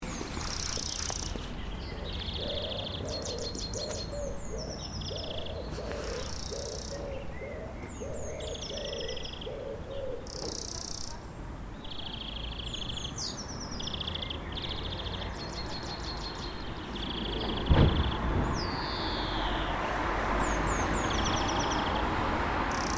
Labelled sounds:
European Greenfinch (Chloris chloris)
- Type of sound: song
- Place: Göttingen, Parkfriedhof Junkerberg cementery, Germany
- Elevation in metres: 180
- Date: 2019-04-14 08:00
- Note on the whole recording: Another recording of the same male as XC469434 bot two minutes later